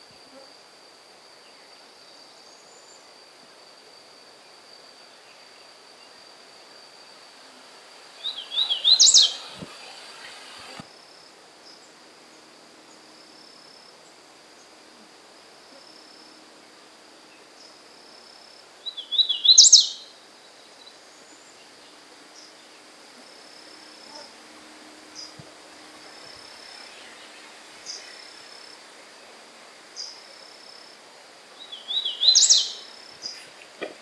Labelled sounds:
Hooded Warbler (Setophaga citrina)
- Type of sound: song